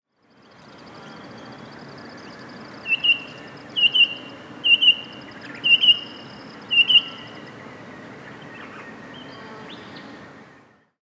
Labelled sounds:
Noisy Miner (Manorina melanocephala)
- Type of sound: call
- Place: Bimbi, New South Wales, Australia
- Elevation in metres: 480
- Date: 2021-10-09 08:30